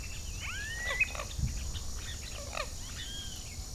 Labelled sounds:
Smooth-billed Ani (Crotophaga ani)
- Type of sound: song
- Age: adult
- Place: Rio João Mendes, Niterói, Rio de Janeiro, Brazil
- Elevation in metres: 0
- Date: 2020-02-10 08:00